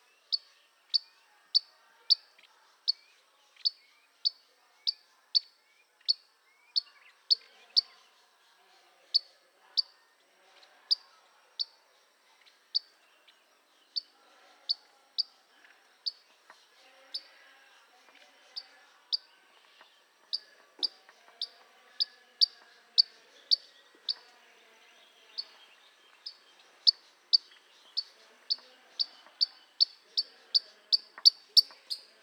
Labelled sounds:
Striated Grassbird (Megalurus palustris)
- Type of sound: alarm call
- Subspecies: palustris
- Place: Taman Huta Raya, nr Sukuh Temple, Mt Lawu, Jawa Tengah, Indonesia
- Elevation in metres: 1200
- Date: 2022-07-13 09:00